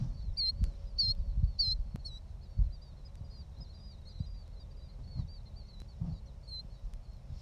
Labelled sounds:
Killdeer (Charadrius vociferus)
- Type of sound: flight call
- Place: Ayres Farms, Private, United States
- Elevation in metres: 120
- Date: 2022-12-28 07:00